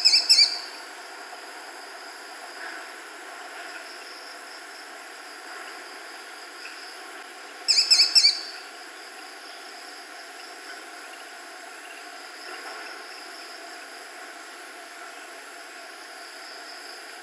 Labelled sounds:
Chinese Sparrowhawk (Accipiter soloensis)
- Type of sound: call